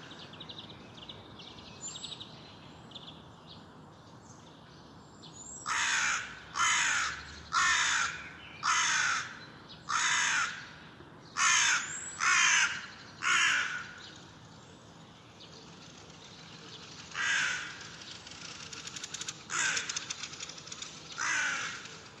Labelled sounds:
Hooded Crow (Corvus cornix)
- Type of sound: alarm call